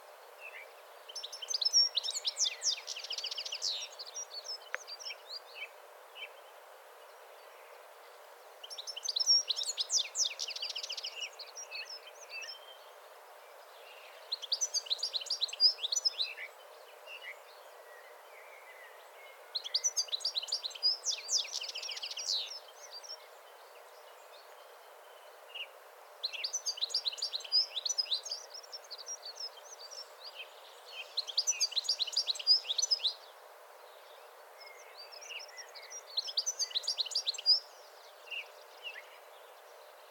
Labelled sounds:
European Goldfinch (Carduelis carduelis)
- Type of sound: song
- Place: Innertkirchen, Oberhasli, Canton of Bern, Switzerland
- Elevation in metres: 2000
- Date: 2022-05-30 06:00